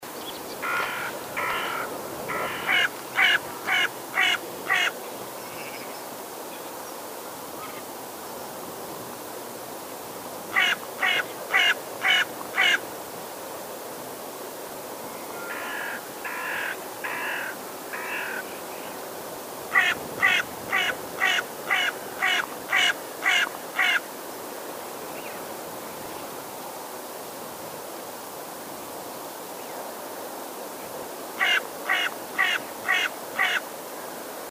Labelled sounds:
Carrion Crow (Corvus corone)
- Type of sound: call
- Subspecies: corone
- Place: Cresswell Pond, Northumberland, United Kingdom
- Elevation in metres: 6
- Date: 2010-12-10 10:00